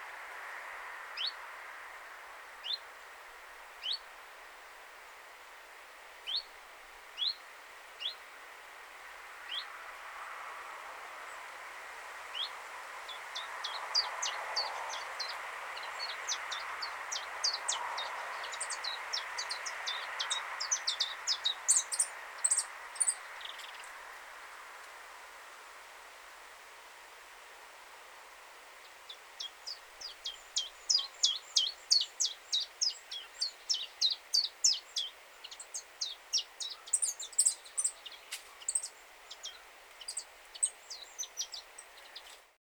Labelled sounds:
Common Chiffchaff (Phylloscopus collybita)
- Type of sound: subsong